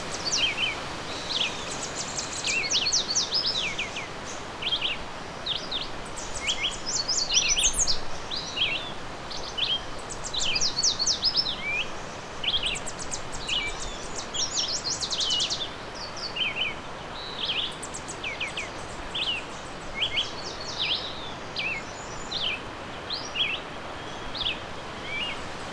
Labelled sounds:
Red-eyed Vireo (Vireo olivaceus)
- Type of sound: song